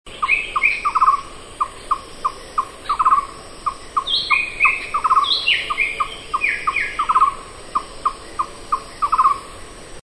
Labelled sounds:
Yellow-crowned Barbet (Psilopogon henricii)
- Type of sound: song
- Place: Matan, West Kalimantan, Borneo, Indonesia
- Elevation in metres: 60